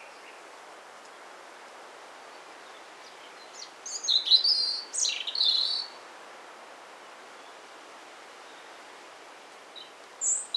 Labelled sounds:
European Robin (Erithacus rubecula)
- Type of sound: song